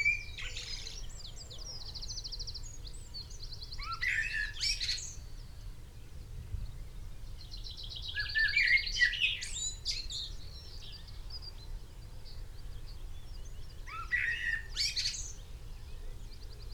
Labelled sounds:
Common Blackbird (Turdus merula)